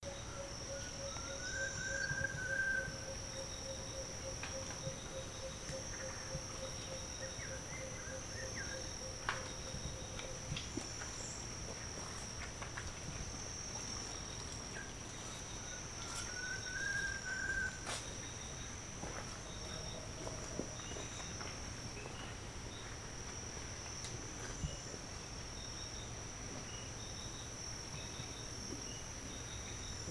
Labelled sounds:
Red-tailed Bristlebill (Bleda syndactylus)
- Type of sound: song
- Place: Bwindi Impenetrable National Park, Kanungu, Western Region, Uganda
- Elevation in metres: 1800
- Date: 2020-03-06 16:00